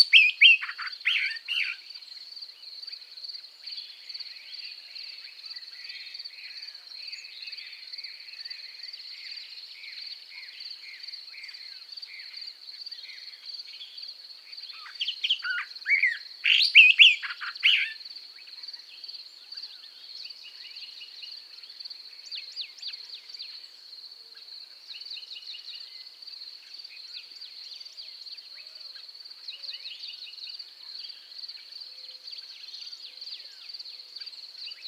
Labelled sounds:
Curve-billed Thrasher (Toxostoma curvirostre)
- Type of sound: song